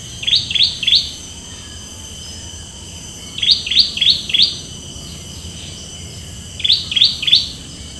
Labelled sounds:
Dark-necked Tailorbird (Orthotomus atrogularis)
- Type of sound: song
- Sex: male
- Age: adult
- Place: Pulau Ubin, Singapore
- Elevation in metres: 0
- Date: 2021-06-12 10:35